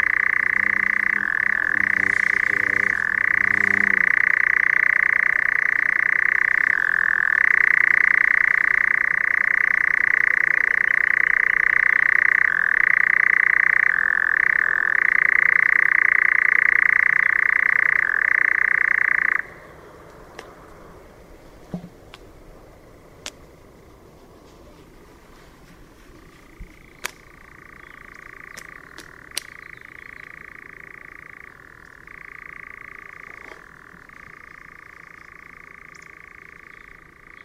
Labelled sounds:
European Nightjar (Caprimulgus europaeus)
- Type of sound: song